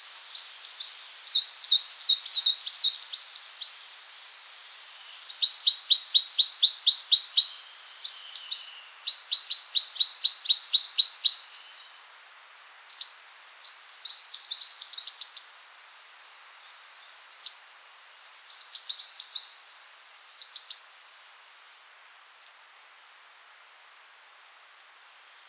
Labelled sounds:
Coal Tit (Periparus ater)